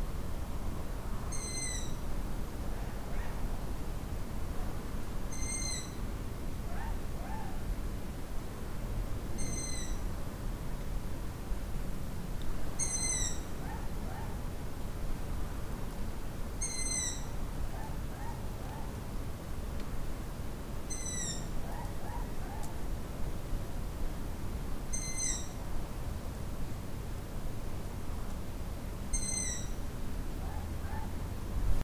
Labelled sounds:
Long-eared Owl (Asio otus)